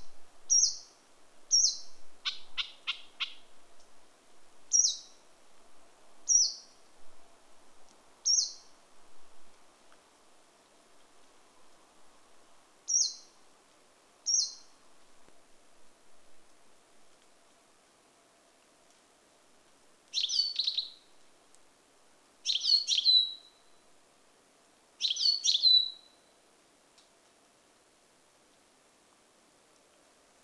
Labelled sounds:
Blyth's Reed Warbler (Acrocephalus dumetorum)